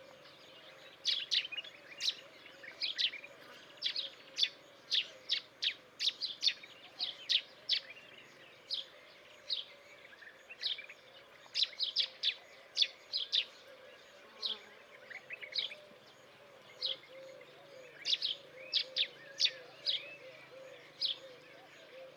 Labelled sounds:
Dead Sea Sparrow (Passer moabiticus)
- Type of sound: song